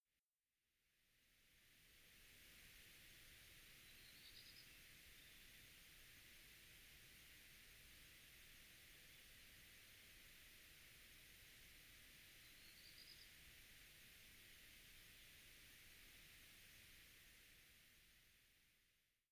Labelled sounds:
Black Redstart (Phoenicurus ochruros)
- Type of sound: nocturnal flight call
- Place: Sevenum, Horst aan de Maas, Limburg, Netherlands
- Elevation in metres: 30
- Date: 2020-04-07 03:33